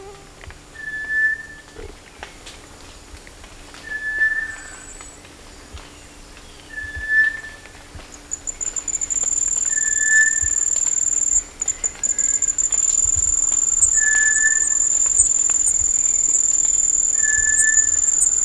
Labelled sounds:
Cinereous Tinamou (Crypturellus cinereus)
- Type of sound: song
- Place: Noel Kempff Mercado National Park, Lago Caiman, Bolivia
- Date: 2002-12-10 06:42
- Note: Distance to mike: 30 m. series of vocalisations. Habitat: Evergreen lowland forest, Seasonally flooded forest. Ref: NKM14B305